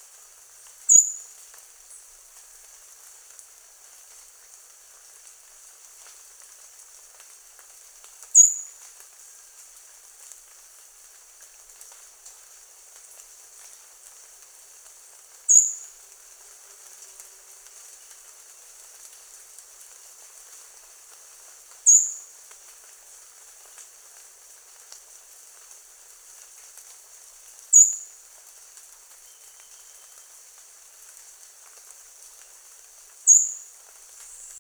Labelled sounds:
Yellowish Flycatcher (Empidonax flavescens)
- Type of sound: call